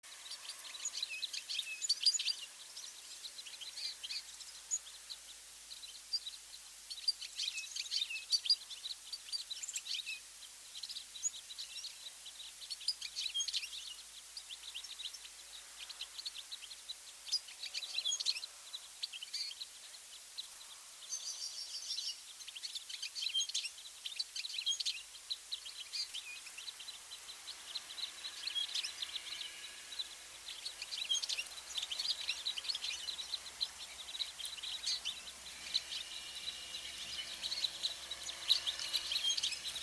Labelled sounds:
European Goldfinch (Carduelis carduelis)
- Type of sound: call, subsong
- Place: refugio de la serpiente, estepa, Sevilla, Andalucía, Spain
- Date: 2015-12-21